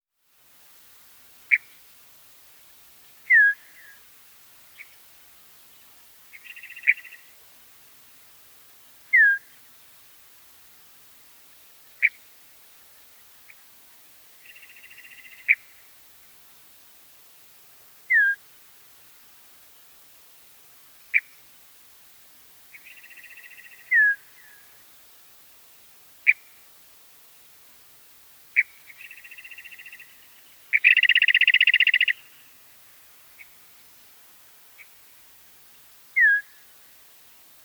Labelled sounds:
Western Meadowlark (Sturnella neglecta)
- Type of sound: call
- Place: Proctor Valley Rd, San Diego County, California, United States
- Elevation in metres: 170
- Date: 2023-06-07 07:48
- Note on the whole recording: a few type of calls, one close bird among others